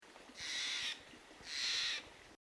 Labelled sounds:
Steller's Jay (Cyanocitta stelleri)
- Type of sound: call
- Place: Rustler Park, Chiricahua Mountains, Cochise County, Arizona, United States
- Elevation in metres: 2600
- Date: 2013-11-09 11:05